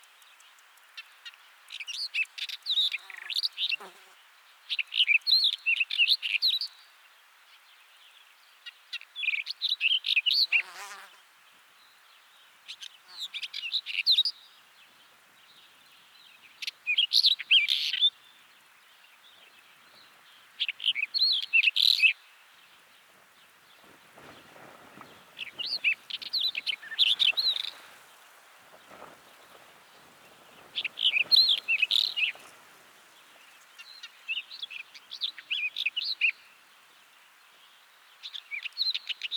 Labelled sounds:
Black Wheatear (Oenanthe leucura)
- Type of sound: song